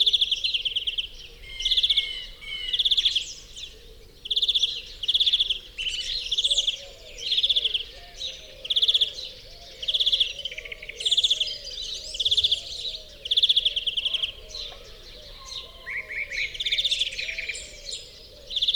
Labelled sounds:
European Greenfinch (Chloris chloris)
- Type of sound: call